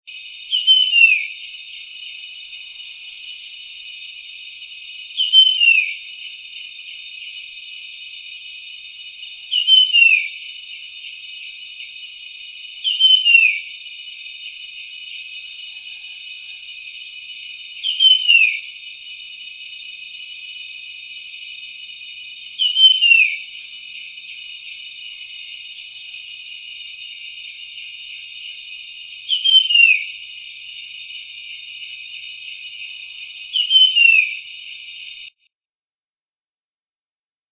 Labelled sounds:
Puff-throated Babbler (Pellorneum ruficeps)
- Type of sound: song
- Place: Khao Sok, Thailand
- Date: 2002-12-21